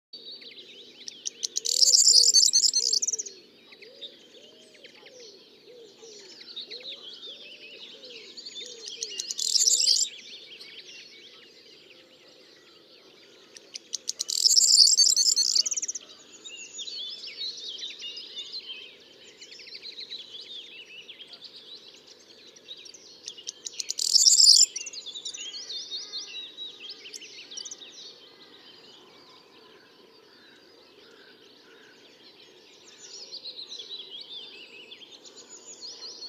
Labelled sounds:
Corn Bunting (Emberiza calandra)
- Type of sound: song
- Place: Wheldrake Ings NR, York, England, United Kingdom
- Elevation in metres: 10
- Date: 2022-05-17 05:30
- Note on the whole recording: song variations from one individual; unmodified recording